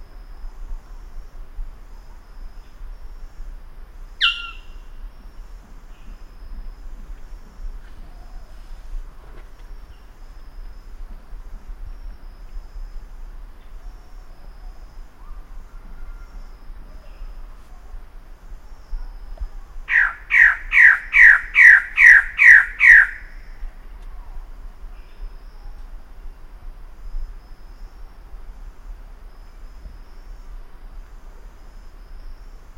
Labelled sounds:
Magnificent Bird-of-paradise (Diphyllodes magnificus)
- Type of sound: call
- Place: Arfak Mountains, Vogelkop, Papua, Indonesia
- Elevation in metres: 1400
- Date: 2019-08-28 06:30